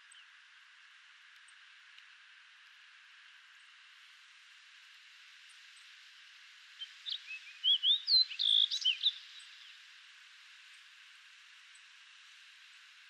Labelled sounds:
Slate-colored Fox Sparrow (Passerella schistacea)